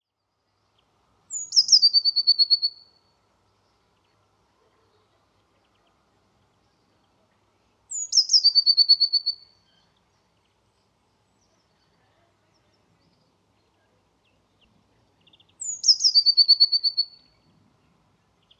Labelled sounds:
Eurasian Blue Tit (Cyanistes caeruleus)
- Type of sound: song
- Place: Bådahällan, Umeå Municipality, Västerbotten County, Sweden
- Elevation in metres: 0
- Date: 2023-02-19 09:00